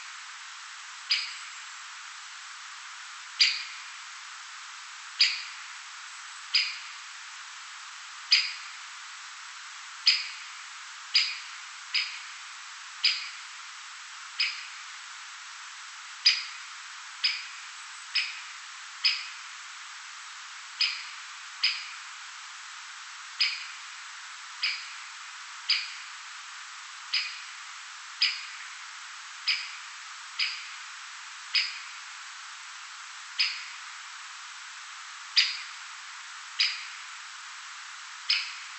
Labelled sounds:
Great Spotted Woodpecker (Dendrocopos major)
- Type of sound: call